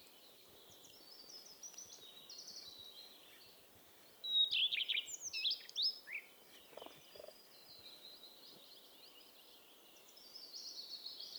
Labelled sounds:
Common Redstart (Phoenicurus phoenicurus)
- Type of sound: song